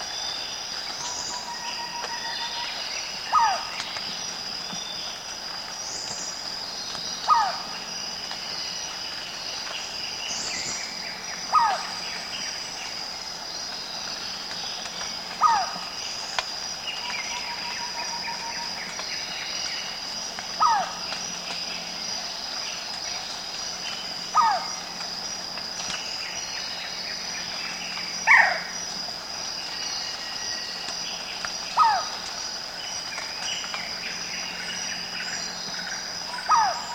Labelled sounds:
Bornean Banded Pitta (Hydrornis schwaneri)